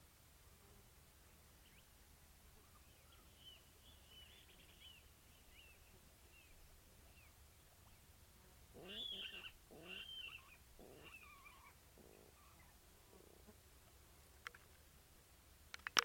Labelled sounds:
Water Rail (Rallus aquaticus)
- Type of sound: call
- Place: Al-Ahsa, Eastern Province, Saudi Arabia
- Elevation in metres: 100
- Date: 2020-10-30 08:30
- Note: Grunting call in response to my rough imitation